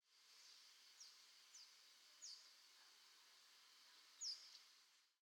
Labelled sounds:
Common House Martin (Delichon urbicum)
- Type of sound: alarm call, flight call
- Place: El Baix Camp (near Riudecols), Tarragona, Catalunya, Spain
- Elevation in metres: 320
- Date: 2021-07-19 21:30